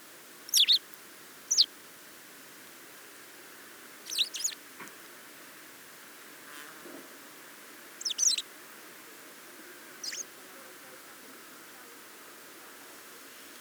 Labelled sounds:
White Wagtail (Motacilla alba)